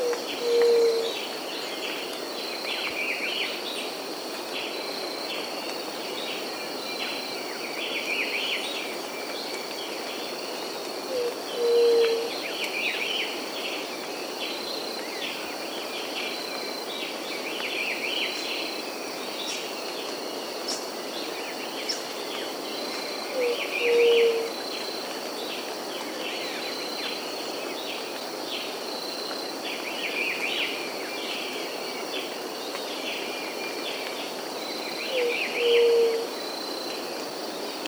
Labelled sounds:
White-tipped Dove (Leptotila verreauxi)
- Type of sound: song